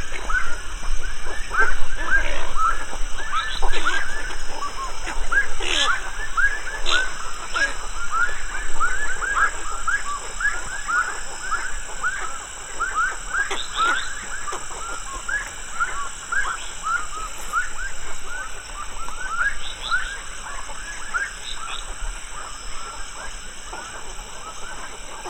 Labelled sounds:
Slaty-breasted Wood Rail (Aramides saracura)
- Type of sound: chorus